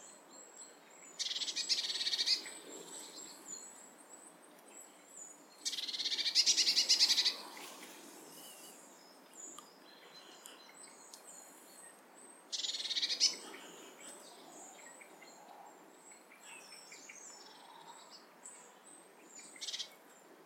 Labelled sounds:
Eurasian Blue Tit (Cyanistes caeruleus)
- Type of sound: alarm call